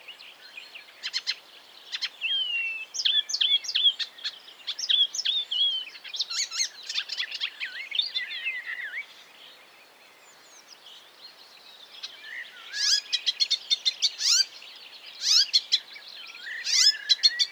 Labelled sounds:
Icterine Warbler (Hippolais icterina)
- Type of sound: song